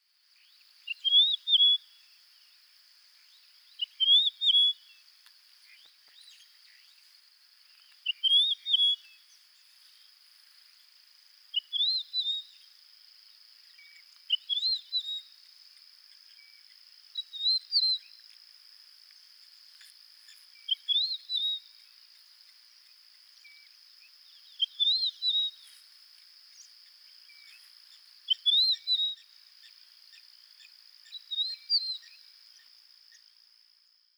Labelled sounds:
Rufous-naped Lark (Mirafra africana)
- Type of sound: song
- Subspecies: athi
- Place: Swara Plains Conservancy, Lukenya, Machakos County, Kenya
- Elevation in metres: 1600
- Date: 2020-02-01 08:45
- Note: Perched on top of bush. Same bird as XC523628, but different song variant (same as XC523629)